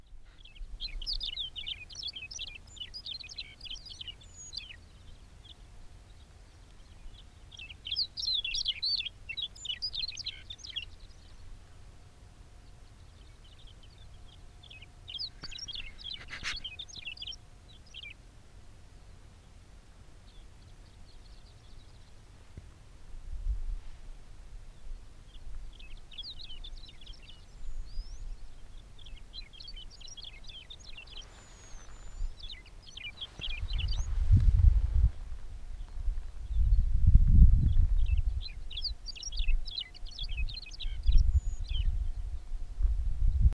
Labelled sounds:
Thick-billed Longspur (Rhynchophanes mccownii)
- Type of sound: song
- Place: Kevin Rim, Toole County, Montana, United States
- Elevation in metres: 1200
- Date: 2014-06-15 09:59